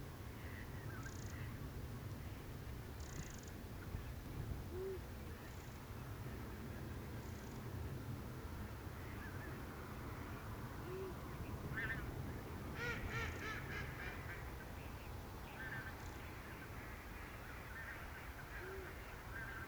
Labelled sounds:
Eurasian Eagle-Owl (Bubo bubo)